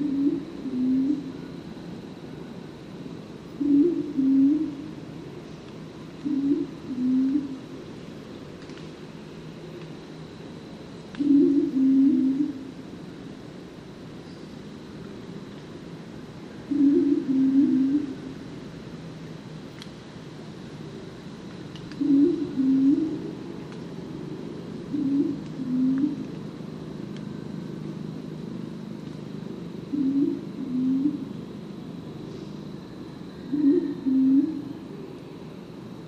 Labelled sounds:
Dark-backed Imperial Pigeon (Ducula lacernulata)
- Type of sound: song